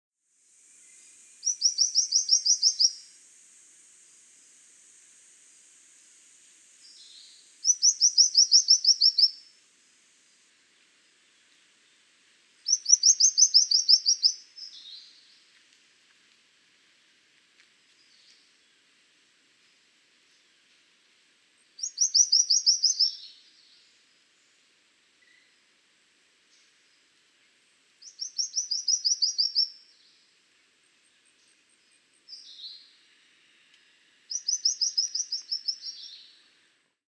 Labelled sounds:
White-browed Gnatcatcher (Polioptila bilineata)
- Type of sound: song
- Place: Fort Sherman - San Lorenzo road, Panama
- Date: 2015-03-06 08:00